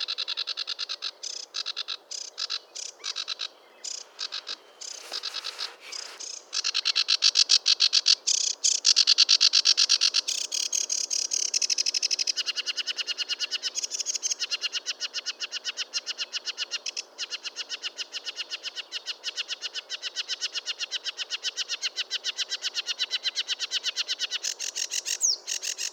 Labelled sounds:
Sedge Warbler (Acrocephalus schoenobaenus)
- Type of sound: song